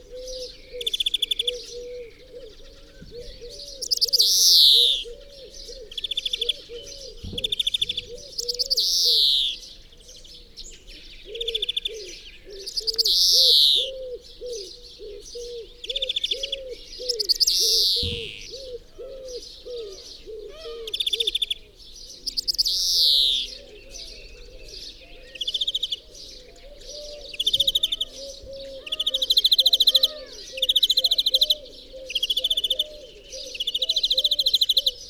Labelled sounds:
European Greenfinch (Chloris chloris)
- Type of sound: song